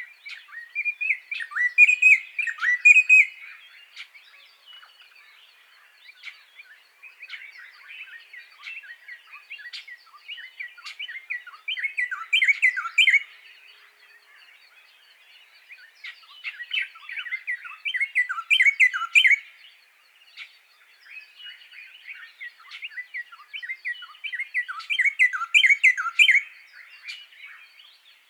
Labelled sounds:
White-browed Robin-Chat (Cossypha heuglini)